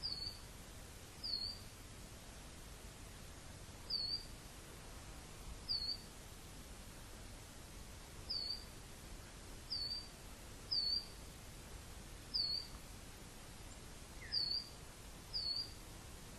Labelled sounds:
Coal Tit (Periparus ater)
- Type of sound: call
- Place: Kefallonia, Ionian Islands, Peloponnisos Dytiki Ellada ke Ionio, Greece
- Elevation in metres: 1500
- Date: 2016-07-24 14:00